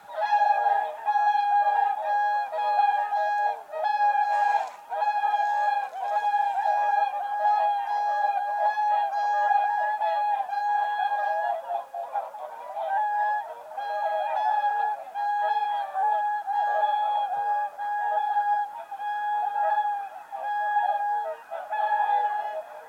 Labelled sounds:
Whooper Swan (Cygnus cygnus)
- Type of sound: alarm call, call
- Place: Gmina Przemków (near Przemków), polkowicki, Województwo dolnośląskie, Poland
- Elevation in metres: 130
- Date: 2019-12-22 15:50
- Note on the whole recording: ca 100 birds on the fish pond